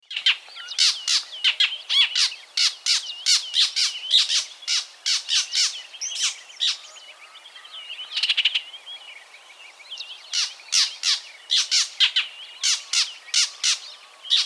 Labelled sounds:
Fork-tailed Drongo (Dicrurus adsimilis)
- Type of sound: call
- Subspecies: fugax
- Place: Road past Engikaret, Monduli, Arusha Region, Tanzania
- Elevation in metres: 1400
- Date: 2017-11-12 06:03
- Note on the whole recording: Same bird as XC449397